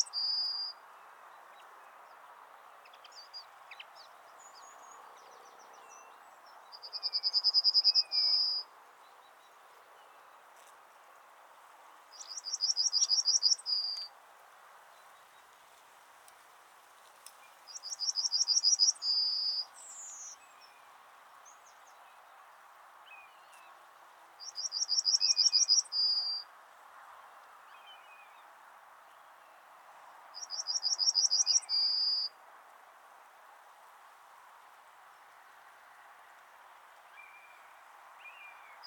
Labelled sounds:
Yellowhammer (Emberiza citrinella)